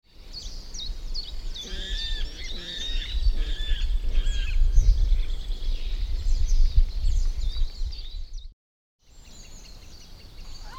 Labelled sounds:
Water Rail (Rallus aquaticus)
- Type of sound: call
- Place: Gmina Iłowo-Osada (near Iłowo-Osada), działdowski, warmińsko-mazurskie, Poland
- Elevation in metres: 140
- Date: 2017-04-08 09:30